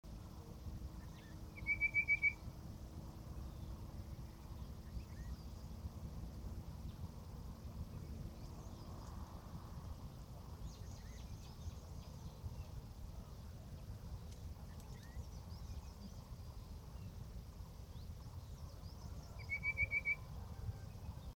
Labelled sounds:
Black-chinned Babbler (Cyanoderma pyrrhops)
- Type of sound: song
- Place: Shanti Stupa, Pokhara, Nepal
- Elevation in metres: 1200
- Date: 2017-04-10 07:29